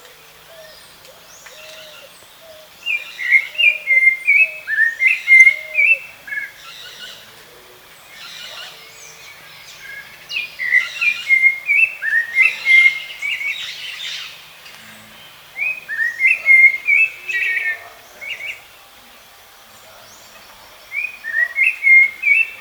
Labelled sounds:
Rufous-bellied Thrush (Turdus rufiventris)
- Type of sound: song